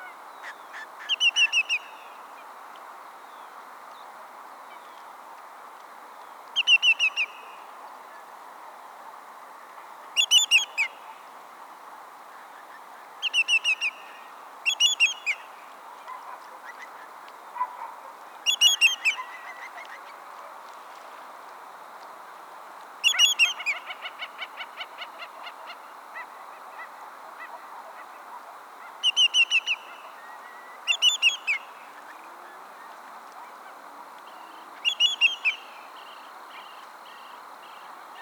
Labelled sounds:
Greater Yellowlegs (Tringa melanoleuca)